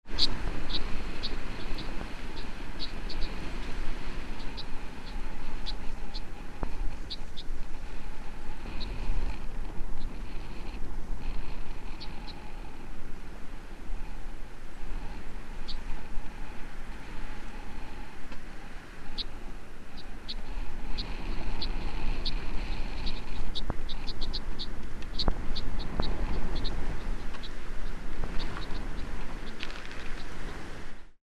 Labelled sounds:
White-backed Swallow (Cheramoeca leucosterna)
- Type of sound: call
- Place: Birdsville track, South Australia, Australia
- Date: 2023-10-25 10:00